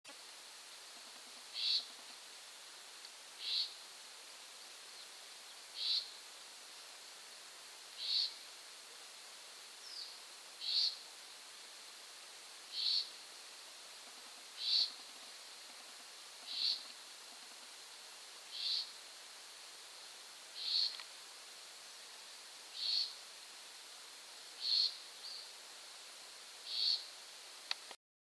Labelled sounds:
House Wren (Troglodytes aedon)
- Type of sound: song
- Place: Belo Oriente, Minas Gerais, Brazil
- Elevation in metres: 260
- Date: 2014-03-08 16:00